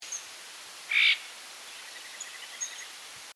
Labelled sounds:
Phainopepla (Phainopepla nitens)
- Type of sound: call
- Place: KOFA Queen Canyon, Yuma, Yuma County, Arizona, United States
- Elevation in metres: 750
- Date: 2020-04-19 07:00